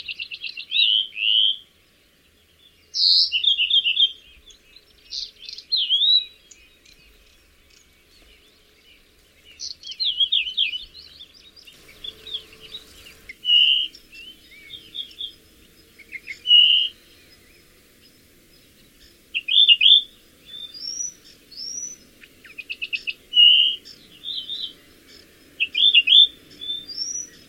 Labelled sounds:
Firethroat (Calliope pectardens)
- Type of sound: song